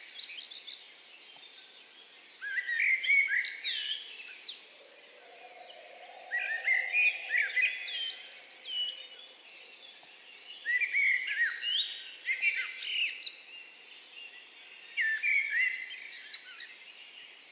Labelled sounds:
Common Blackbird (Turdus merula)
- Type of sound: song